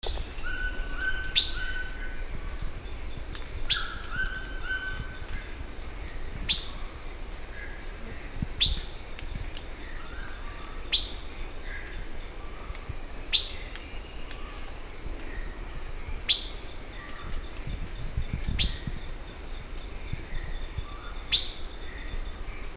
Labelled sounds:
Indigotykknebb (Cyanocompsa cyanoides)
- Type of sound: call
- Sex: male
- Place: Trairão, Para, Brazil
- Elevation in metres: 110
- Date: 2012-12-11 09:30